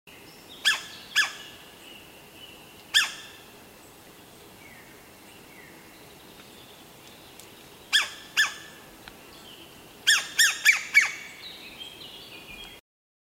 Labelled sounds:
European Green Woodpecker (Picus viridis)
- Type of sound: call
- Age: nestling
- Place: Saarpfalz Kreis (near Kirkel), Saarland, Germany
- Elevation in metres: 320
- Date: 2018-06-06 15:30
- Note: nestling just before leaving, poking its head out of the nest hole entrance and is calling